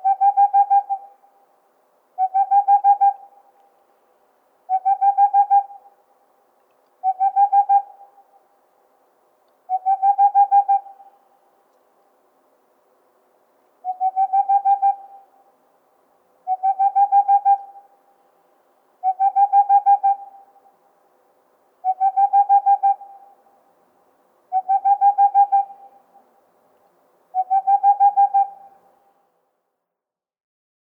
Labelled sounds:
Boreal Owl (Aegolius funereus)
- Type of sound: song